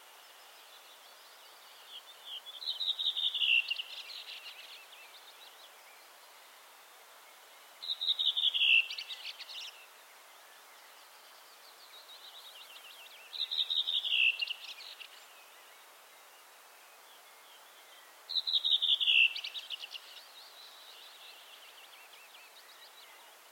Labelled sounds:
Redwing (Turdus iliacus)
- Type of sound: song